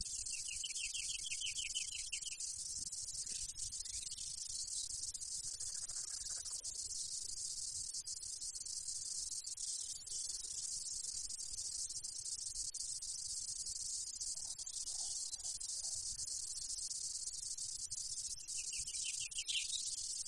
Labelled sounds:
Golden Vireo (Vireo hypochryseus)
- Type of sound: song
- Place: Ejido San Vicente, Bucerias, Nayarit, Mexico
- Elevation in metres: 90
- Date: 2017-06-18 10:00